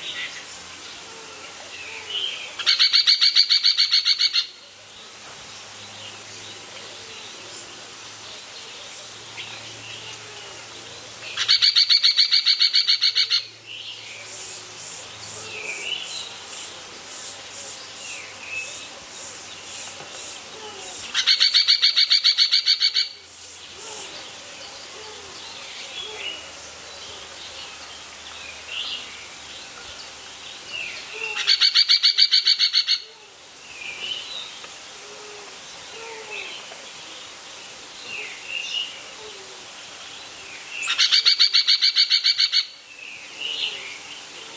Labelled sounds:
Cardinal Woodpecker (Dendropicos fuscescens)
- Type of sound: call